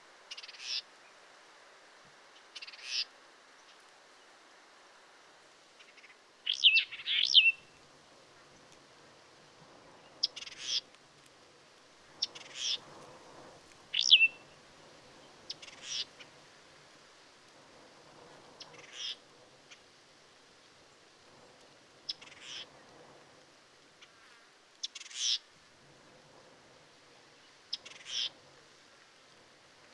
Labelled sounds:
White-winged Black Tit (Melaniparus leucomelas)
- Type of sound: song